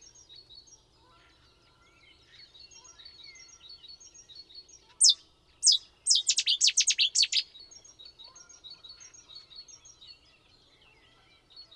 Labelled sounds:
Cetti's Warbler (Cettia cetti)
- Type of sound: song